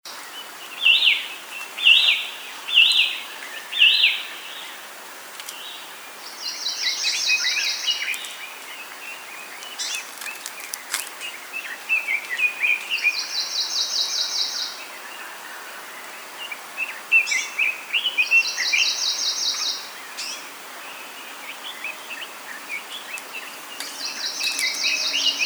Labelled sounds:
Oahu Elepaio (Chasiempis ibidis)
- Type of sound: call, song
- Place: Aiea RIdge Oahu Hawaii, United States
- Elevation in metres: 360
- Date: 2016-03-31 11:00